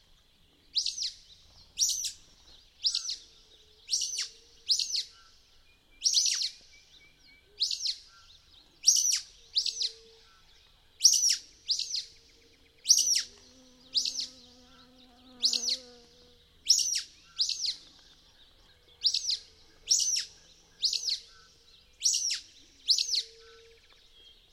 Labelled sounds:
Sulphur-bellied Flycatcher (Myiodynastes luteiventris)
- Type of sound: call, song
- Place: San Pedro La Junta, Puebla, Mexico
- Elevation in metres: 1100
- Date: 2016-07-15 09:30